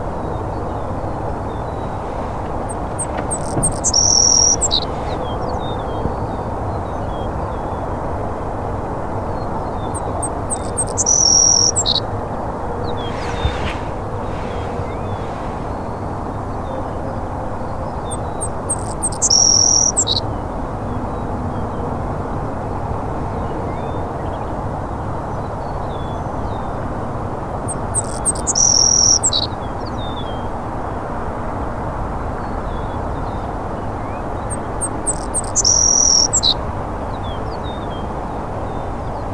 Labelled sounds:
Savannah Sparrow (Passerculus sandwichensis)
- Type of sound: song